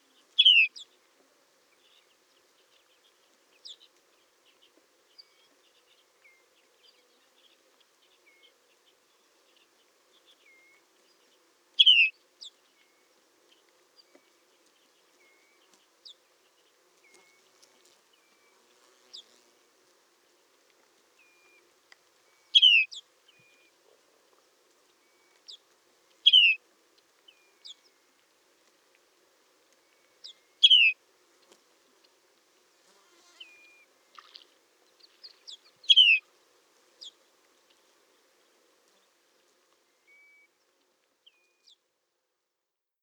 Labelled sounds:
Lapland Longspur (Calcarius lapponicus)